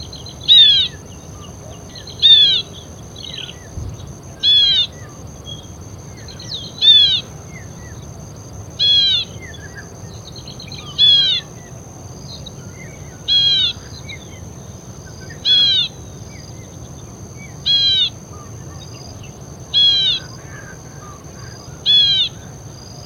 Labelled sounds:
Yellow-bellied Prinia (Prinia flaviventris)
- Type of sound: alarm call
- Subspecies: rafflesi
- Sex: female
- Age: adult
- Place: Kinta District (near Tambun), Negeri Perak, Malaysia
- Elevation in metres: 60
- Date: 2019-10-30 08:45
- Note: Apart from the delightful song that these birds make, they have a variety of calls which include a warning call that sounds like a cat mewing. Wells (2007) describes it as “cheeair”, HBW (2019) as “pzeeeu” and Robson (2002) as “pzeeew”. Sonogram and waveforms (Post 1) show that the call is short at 0.5 second san repeated at 2-2.5 second intervals and repeated many times (noted up to 15 times)